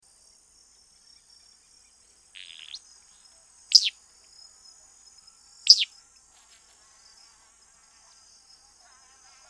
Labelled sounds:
Black-backed Water Tyrant (Fluvicola albiventer)
- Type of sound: song
- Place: Pousada Piuval, Transpantaneira km 12, MT, Brazil
- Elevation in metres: 120
- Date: 2012-10-11 10:10
- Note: natural vocalizations; song from a male bird in flight display, during which it would give the quiet, manakin-like note in a short hop into the air, then the louder notes while perched. The bird spent nearly all of its time in dense water hyacinth immediately adjacent to dense thickets at the edge of a large, shallow lake